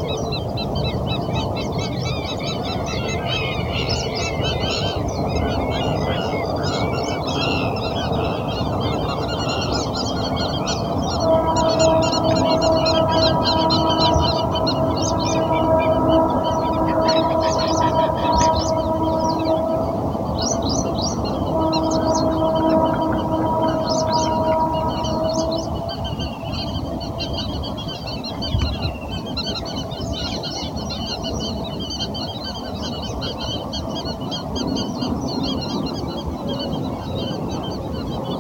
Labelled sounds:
River Lapwing (Vanellus duvaucelii)